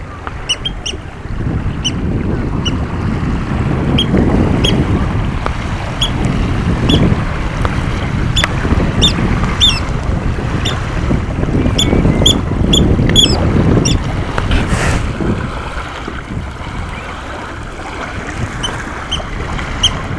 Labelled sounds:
Eurasian Oystercatcher (Haematopus ostralegus)